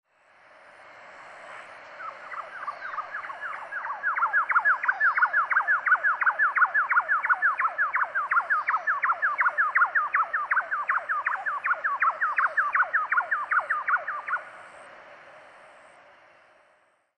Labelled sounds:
Giant Honeyeater (Gymnomyza brunneirostris)
- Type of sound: song
- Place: FEA Tower Trail, Colo y Suva, Viti Levu, Fiji
- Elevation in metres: 280
- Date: 2012-06-23 12:39
- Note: different individual.Recording equipment: Telinga pro 7 stereo dat mic, sound devices 702